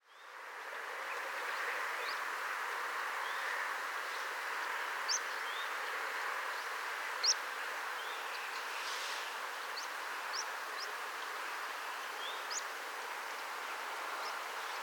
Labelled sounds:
Water Pipit (Anthus spinoletta)
- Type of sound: flight call
- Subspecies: spinoletta
- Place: North Warren RSPB Reserve, Suffolk, England, United Kingdom
- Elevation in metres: 0
- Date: 2024-01-13 16:00
- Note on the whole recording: Flight calls of birds arriving at evening roost in reedbed. High pass filter, editing to shorten intervals between calls